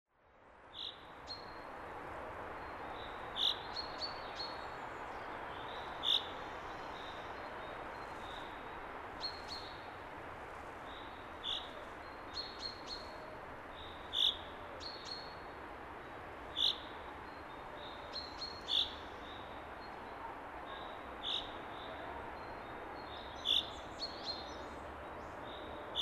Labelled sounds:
Common Chaffinch (Fringilla coelebs)
- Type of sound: call, song
- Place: Zwierzyniecki Forest Nature Reserve, Białystok, Podlaskie Voivodeship, Poland
- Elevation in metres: 160
- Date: 2016-05-27 08:30
- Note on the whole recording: habitat: urban park behaviour: bird calling after playback experiment then switching to song